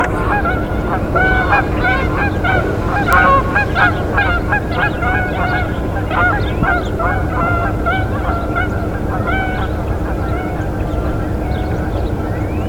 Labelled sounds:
Canada Goose (Branta canadensis)
- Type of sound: call
- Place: Michigan, Belle Isle, United States
- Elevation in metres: 175
- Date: 2007-02-21
- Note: Small flock in flight